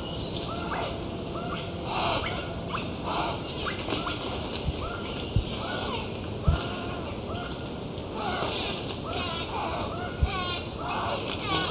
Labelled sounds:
Russet-backed Oropendola (Psarocolius angustifrons)
- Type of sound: call